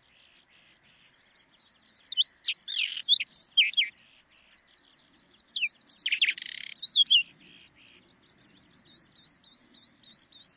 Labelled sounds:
Whinchat (Saxicola rubetra)